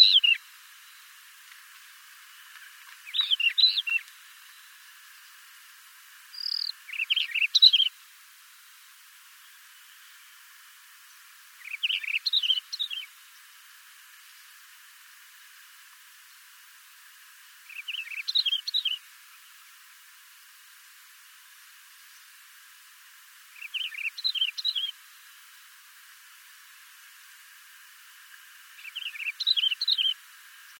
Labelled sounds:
Hume's Wheatear (Oenanthe albonigra)
- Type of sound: song